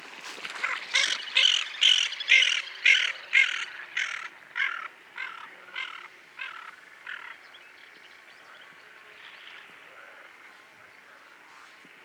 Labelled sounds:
Ferruginous Duck (Aythya nyroca)
- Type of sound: call, flight call
- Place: Ersa, Haute-Corse, Corsica, France
- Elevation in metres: 0
- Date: 2019-04-14 07:00